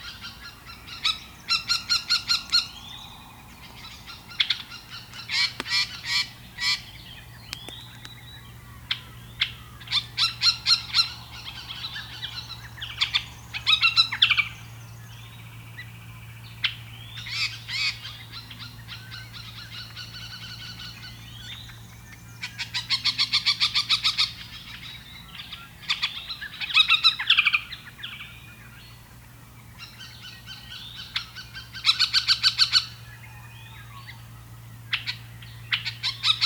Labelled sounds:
Purple-gaped Honeyeater (Lichenostomus cratitius)